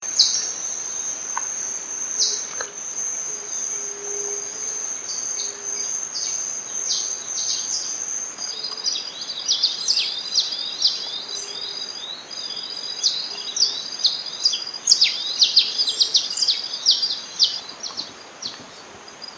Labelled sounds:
Saffron Finch (Sicalis flaveola)
- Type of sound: song
- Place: Silvânia, Goiás, Floresta Nacional de Silvânia., Brazil
- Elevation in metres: 950
- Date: 2022-03-11 9:45